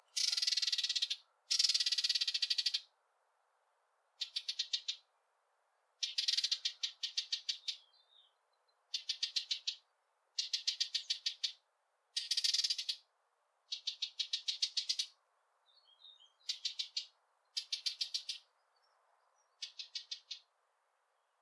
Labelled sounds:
Barred Warbler (Curruca nisoria)
- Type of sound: alarm call, call
- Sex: male
- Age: adult
- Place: Dahme-Spreewald (near Bestensee), Brandenburg, Germany
- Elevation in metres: 40
- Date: 2023-06-26 06:29